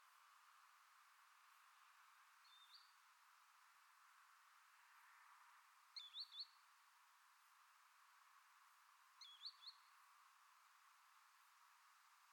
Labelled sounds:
Green Sandpiper (Tringa ochropus)
- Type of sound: nocturnal flight call
- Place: Topsham, Devon, England, United Kingdom
- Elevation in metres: 10
- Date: 2021-08-05 23:00